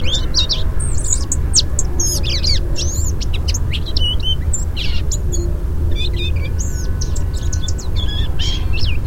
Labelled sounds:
Blue-grey Gnatcatcher (Polioptila caerulea)
- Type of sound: song
- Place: Oaxaca, Oaxaca, Oaxaca, Mexico
- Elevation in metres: 1700
- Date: 2014-03-04 08:00
- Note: background noise